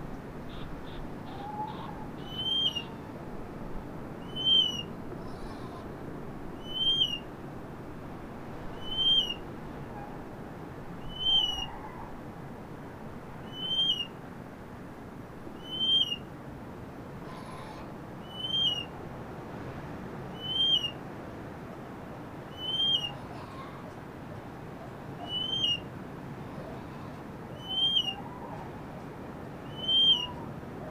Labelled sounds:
Black-bellied Storm Petrel (Fregetta tropica)
- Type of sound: song